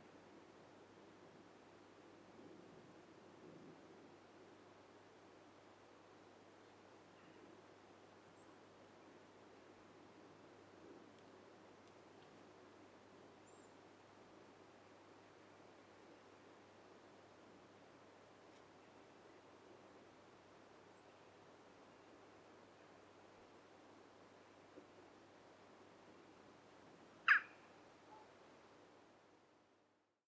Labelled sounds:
Western Jackdaw (Coloeus monedula)
- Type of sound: call